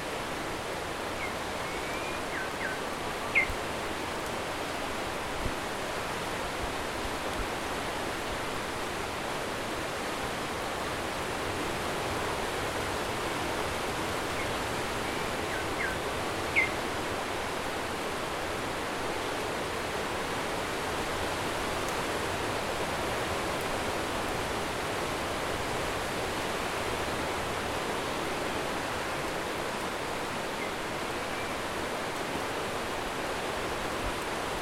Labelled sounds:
Antioquia Wren (Thryophilus sernai)
- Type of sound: song